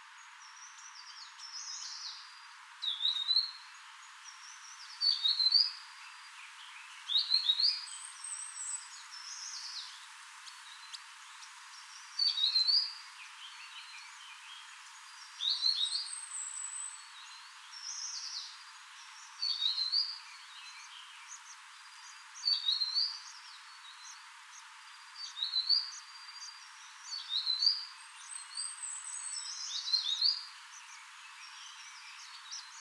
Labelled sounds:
Grey-headed Canary-flycatcher (Culicicapa ceylonensis)
- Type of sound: song